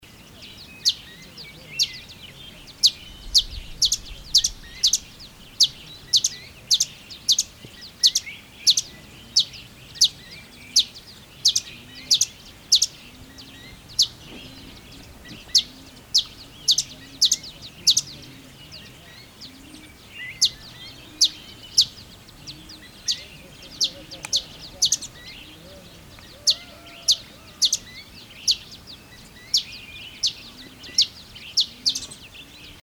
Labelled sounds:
Common Bush Tanager (Chlorospingus flavopectus)
- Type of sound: song
- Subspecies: argentinus
- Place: Chuquisaca: Virquipampa Campamento, 14.2 km SE Padilla, Bolivia
- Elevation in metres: 2630
- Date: 2023-01-16 05:44